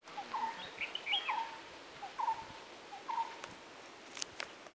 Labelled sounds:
Brown-headed Barbet (Psilopogon zeylanicus)
- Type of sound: call
- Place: Mumbai, Mumbai Suburban, Maharashtra, India
- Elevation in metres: 40
- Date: 2016-03-13 16:00